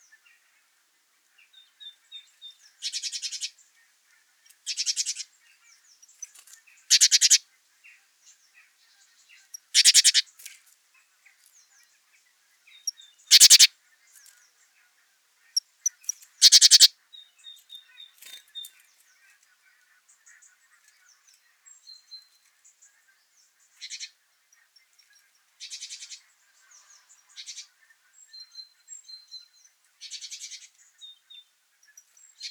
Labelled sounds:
Great Tit (Parus major)
- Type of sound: alarm call